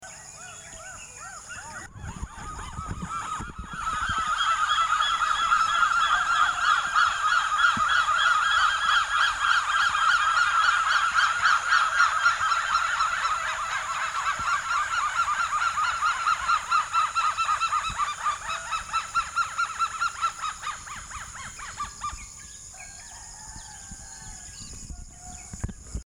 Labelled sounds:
Bushy-crested Hornbill (Anorrhinus galeritus)
- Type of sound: call
- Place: Kinabatangan District (near Kinabatangan), Bahagian Sandakan, Sabah, Malaysia
- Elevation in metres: 20
- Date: 2022-05-29 06:30